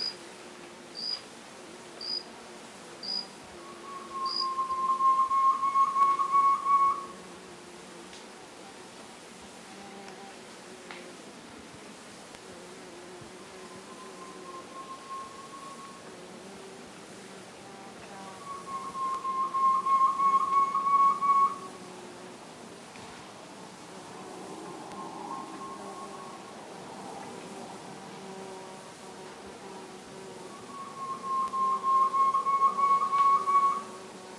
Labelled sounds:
Tepui Antpitta (Myrmothera simplex)
- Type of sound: song